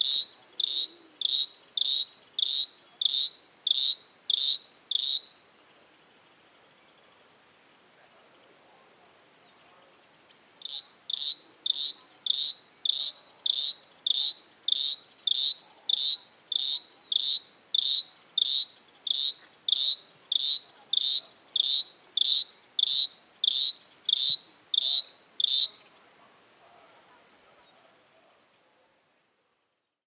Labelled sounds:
Dalat Bush Warbler (Locustella idonea)
- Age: adult
- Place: Ho Tuyen Lam, Da Lat, Vietnam
- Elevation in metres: 1400
- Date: 2024-01-04 17:00